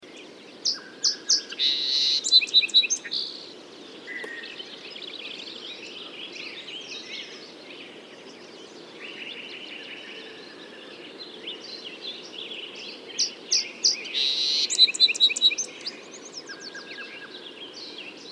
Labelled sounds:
Song Sparrow (Melospiza melodia)
- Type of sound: song
- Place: s. Mink Creek Road, Bannock County, Idaho, United States
- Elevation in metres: 1600
- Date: 2015-06-08 07:27